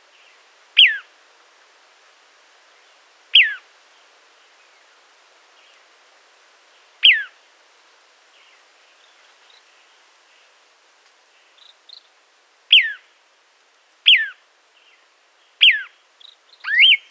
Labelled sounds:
Yungas Manakin (Chiroxiphia boliviana)
- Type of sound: call